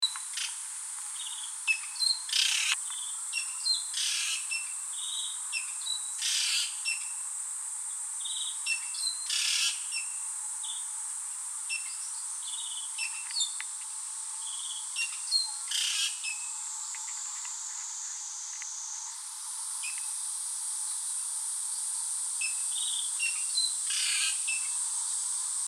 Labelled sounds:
Red-billed Blue Magpie (Urocissa erythroryncha)
- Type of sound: call
- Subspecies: erythroryncha
- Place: Hangzhou Botanical Gardens, Hangzhou Shi, Zhejiang Sheng, China
- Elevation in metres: 20
- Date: 2011-07-10 08:30